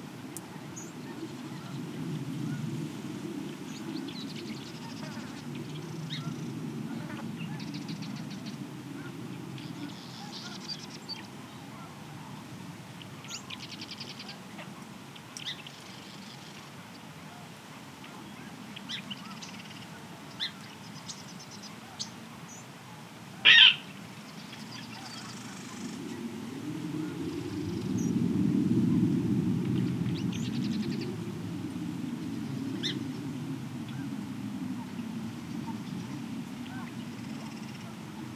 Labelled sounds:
Virginia Rail (Rallus limicola)
- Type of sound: call